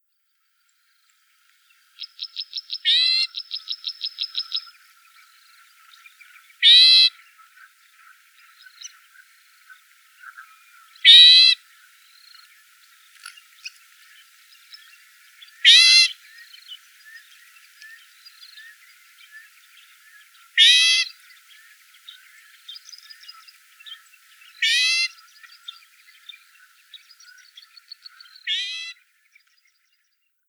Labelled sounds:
Cape Longclaw (Macronyx capensis)
- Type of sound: song
- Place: Klerksdorp, Southern DC, North West, South Africa
- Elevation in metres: 1300
- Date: 2019-01-13 06:30
- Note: Calling from wetland